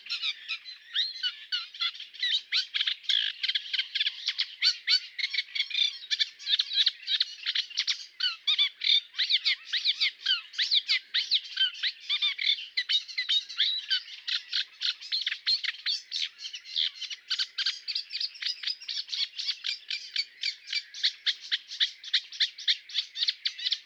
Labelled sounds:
Eurasian Reed Warbler (Acrocephalus scirpaceus)
- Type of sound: song